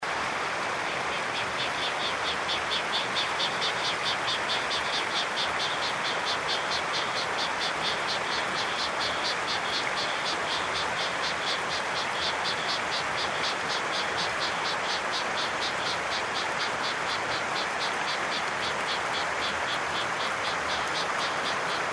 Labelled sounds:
Grass Wren (Cistothorus platensis)
- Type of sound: song
- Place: Azuay, Ecuador
- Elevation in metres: 3200
- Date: 2014-11-05 08:00